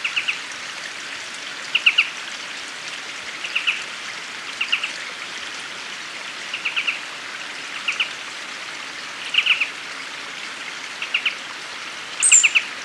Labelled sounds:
Ochre-flanked Tapaculo (Eugralla paradoxa)